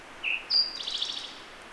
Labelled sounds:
Eastern Towhee (Pipilo erythrophthalmus)
- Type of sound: song
- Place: Cherry Lane, Alleghany County, North Carolina, United States
- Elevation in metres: 900
- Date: 2023-04-30 13:00